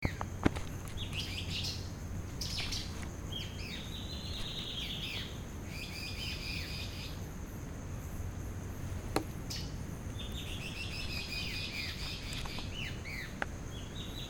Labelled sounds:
Black-chinned Antbird (Hypocnemoides melanopogon)
- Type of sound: alarm call, song
- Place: AutanaAtures, Amazonas, Venezuela
- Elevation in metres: 80
- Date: 2017-08-03 11:30